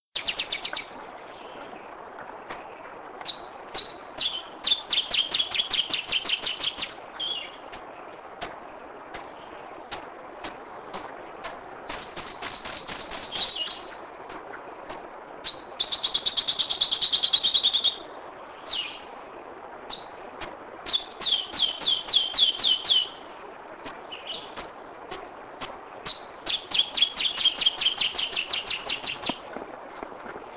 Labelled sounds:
Merida Brushfinch (Atlapetes meridae)
- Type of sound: song
- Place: La Mucuy, Merida, Venezuela
- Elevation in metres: 2000
- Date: 2005-02-14 00:00